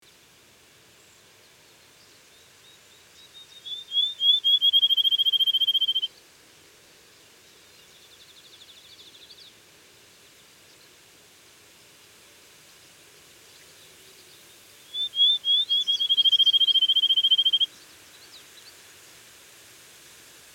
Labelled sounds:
Field Sparrow (Spizella pusilla)
- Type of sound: song
- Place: Murphy-Hanrehan Park Reserve, Dakota, Minnesota, United States
- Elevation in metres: 300
- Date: 2013-07-27 07:53
- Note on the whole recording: Relatively quiet songs from a bird about 5m away from the microphone in a Juniper tree along a trail through tallgrass prairie. It had been singing from low scrub perches a little distance from the tree until I walked down the trail. The same bird is audible in the background of XC143633 (and vice versa). Overcast, relatively windy, and unseasonably cool. Some light drizzle early in the morning. Recorded with homemade parabolic reflector and Olympus LS-10S